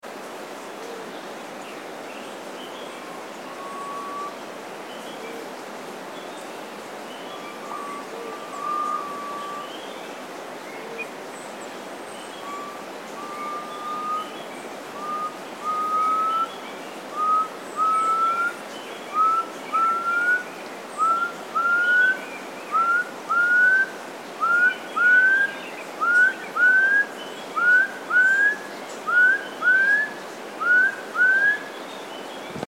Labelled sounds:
White-necklaced Partridge (Arborophila gingica)
- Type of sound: call
- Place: Fuzhou, Fujian, China
- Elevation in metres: 80
- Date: 2018-04-14 16:31